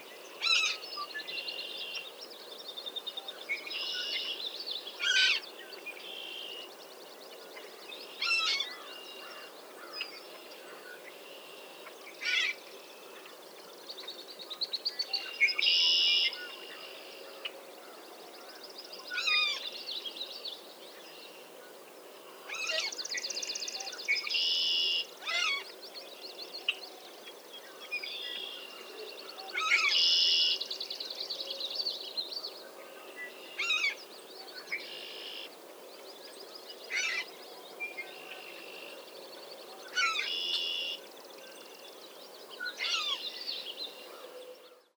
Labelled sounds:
Virginia Rail (Rallus limicola)
- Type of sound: call